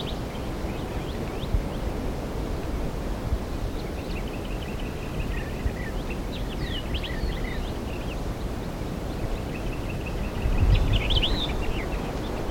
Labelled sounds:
White-eyed Vireo (Vireo griseus)
- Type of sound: song